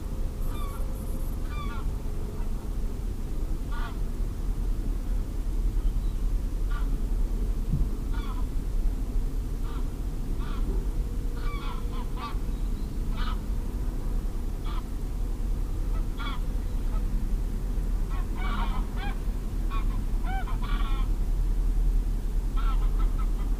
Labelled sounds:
Greylag Goose (Anser anser)
- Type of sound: flight call
- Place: Nieuwvliet, Sluis, Zeeland, Netherlands
- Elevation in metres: 0
- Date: 2021-10-25 09:06